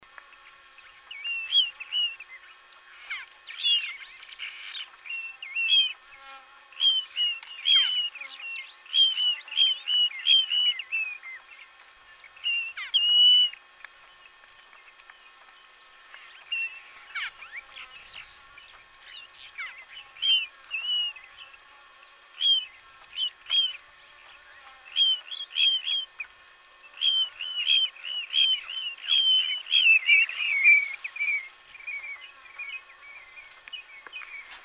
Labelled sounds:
Blue-naped Mousebird (Urocolius macrourus)
- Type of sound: call
- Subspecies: pulcher
- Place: Buffalo Springs NP, Kenya
- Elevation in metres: 900
- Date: 2018-11-16 08:52
- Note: [some cellphone interference unfortunately]